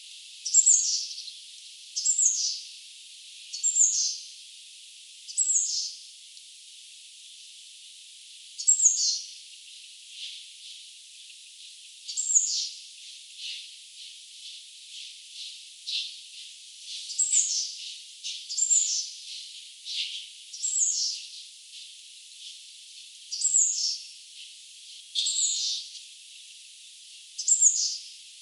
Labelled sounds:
Eurasian Blue Tit (Cyanistes caeruleus)
- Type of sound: song